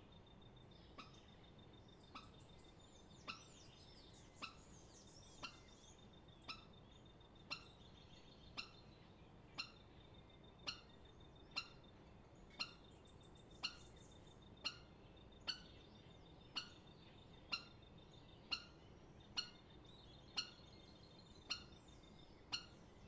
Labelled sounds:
Slaty-breasted Wood Rail (Aramides saracura)
- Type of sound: call